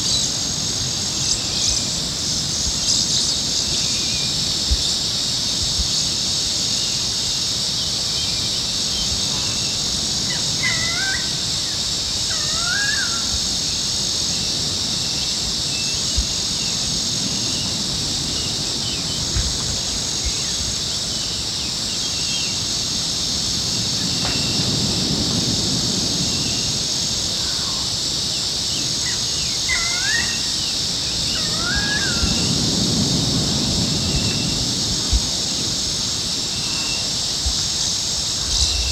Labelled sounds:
Melanesian Megapode (Megapodius eremita)
- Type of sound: song